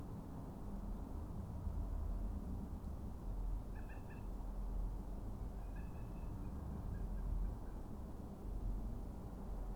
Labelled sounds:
Common Moorhen (Gallinula chloropus)
- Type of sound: nocturnal flight call
- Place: Great Britain (near Huddersfield), West Yorkshire, England, United Kingdom
- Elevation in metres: 150
- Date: 2022-09-21 23:33